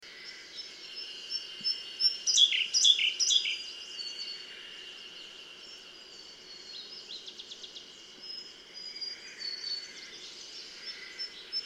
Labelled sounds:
Indian Blue Robin (Larvivora brunnea)
- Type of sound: song
- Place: Foping Nature Reserve, Qinling Mountains, Shaanxi, China
- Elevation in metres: 2110
- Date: 2011-06-11